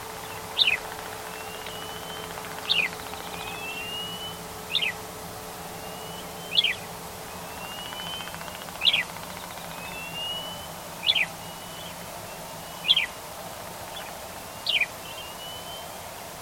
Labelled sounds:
Eastern Clapper Lark (Mirafra fasciolata)
- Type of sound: call
- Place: Colesberg, Bo-Karoo, Northern Cape, South Africa
- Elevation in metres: 1400
- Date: 2017-10-07 07:00